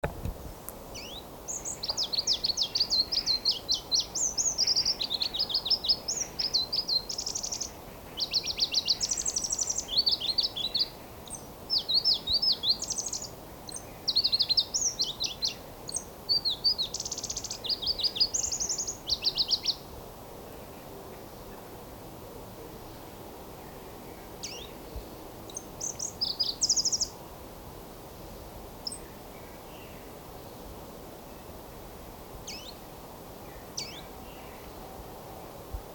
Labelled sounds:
Pallas's Leaf Warbler (Phylloscopus proregulus)
- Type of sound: song
- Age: adult
- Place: 大宁水库及其东部永定河废弃河道, Beijing, China
- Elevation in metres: 45
- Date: 2022-05-14 07:00